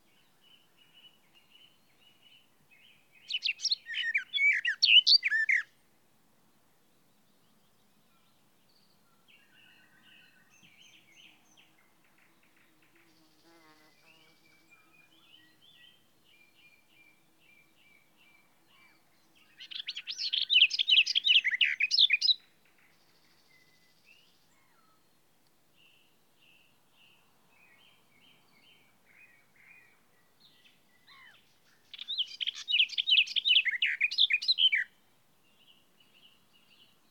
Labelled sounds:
Garden Warbler (Sylvia borin)
- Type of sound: song
- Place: Asköviken, Västerås, Sweden
- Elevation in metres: 10
- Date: 2015-06-13 04:13
- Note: Song from thick bushes close to a pasture